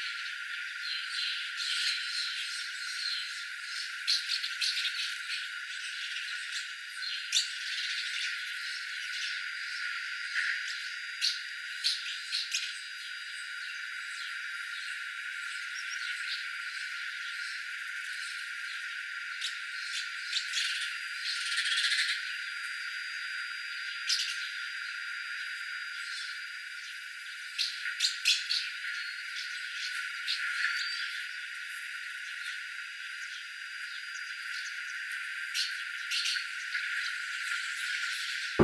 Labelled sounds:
Common House Martin (Delichon urbicum)